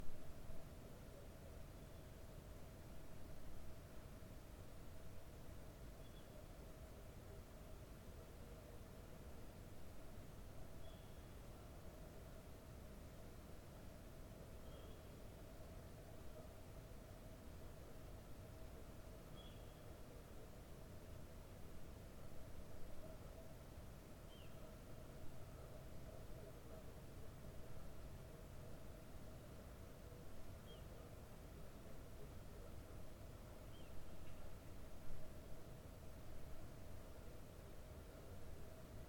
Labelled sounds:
Little Ringed Plover (Charadrius dubius)
- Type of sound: nocturnal flight call
- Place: Ferrol (cerca de Narón), A Coruña, Galicia, Spain
- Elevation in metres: 10
- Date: 2021-05-31 04:30